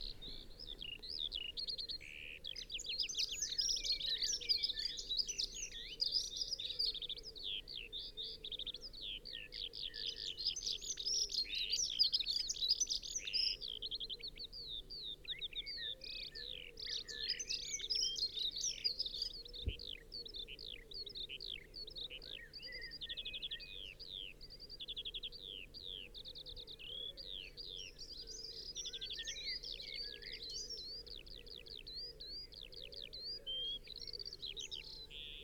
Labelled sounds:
Eurasian Skylark (Alauda arvensis)
- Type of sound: song
- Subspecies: arvensis
- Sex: male
- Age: adult
- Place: Great Britain (near Helperthorpe), North Yorkshire, England, United Kingdom
- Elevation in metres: 80
- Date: 2019-06-07 05:43